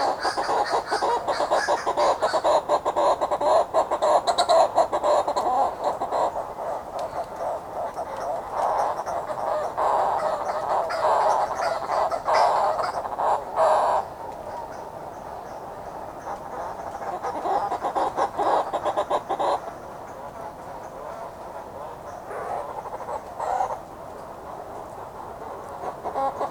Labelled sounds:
Broad-billed Prion (Pachyptila vittata)